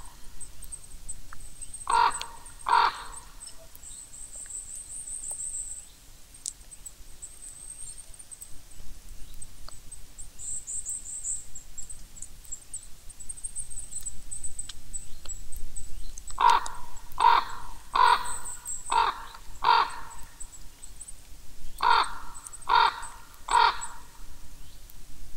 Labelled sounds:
Northern Raven (Corvus corax)
- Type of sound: call